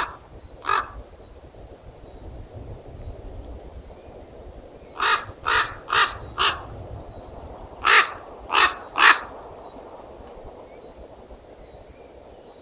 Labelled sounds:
Northern Raven (Corvus corax)
- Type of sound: call